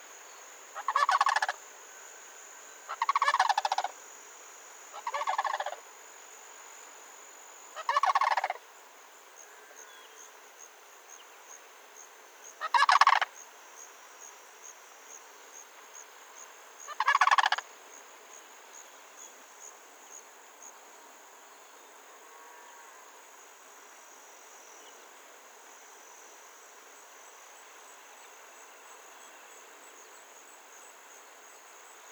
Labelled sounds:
Sandhill Crane (Antigone canadensis)
- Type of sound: call